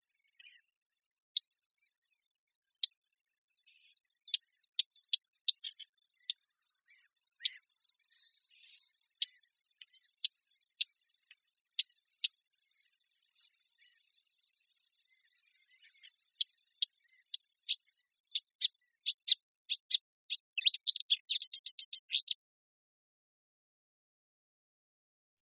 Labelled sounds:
Marsh Warbler (Acrocephalus palustris)
- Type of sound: song